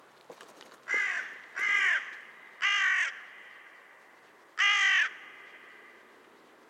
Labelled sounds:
Carrion Crow (Corvus corone)
- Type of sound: call
- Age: adult
- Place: Brunehaut, Hainaut, Wallonie, Belgium
- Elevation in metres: 10
- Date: 2021-01-01 14:00